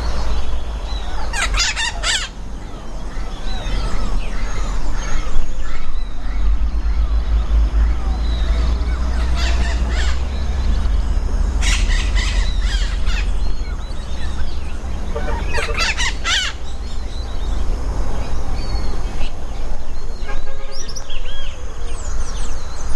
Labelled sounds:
Red-shouldered Macaw (Diopsittaca nobilis)
- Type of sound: call